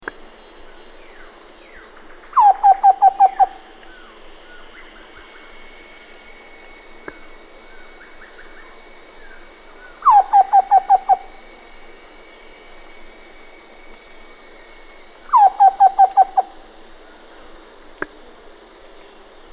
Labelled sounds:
Amazonian Antpitta (Hylopezus berlepschi)
- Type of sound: alarme
- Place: FLONA de Carajás, Parauapebas-PA, Pará, Brazil
- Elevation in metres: 400
- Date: 2014-07-19 10:50